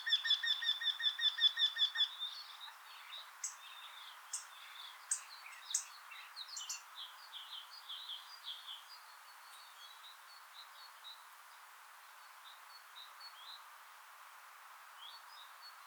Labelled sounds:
Eurasian Wryneck (Jynx torquilla)
- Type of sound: song